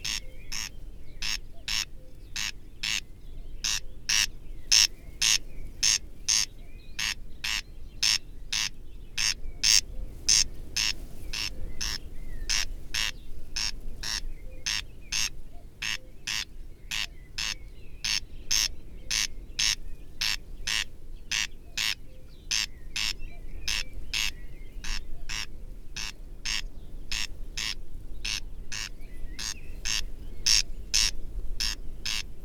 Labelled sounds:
Corn Crake (Crex crex)
- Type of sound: song